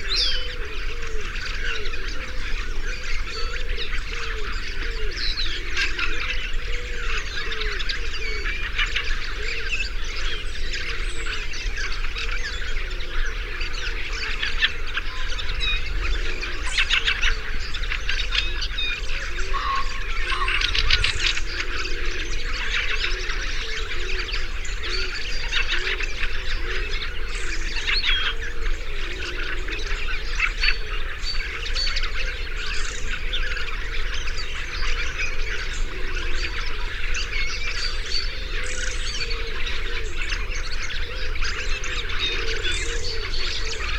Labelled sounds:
Fieldfare (Turdus pilaris)